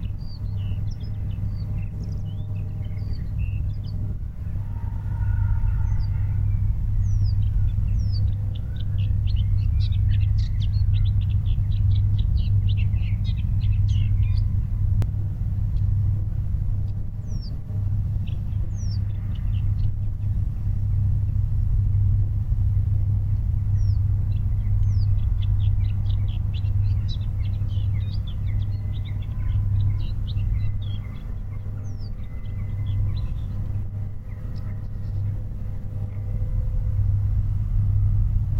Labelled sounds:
Red-backed Shrike (Lanius collurio)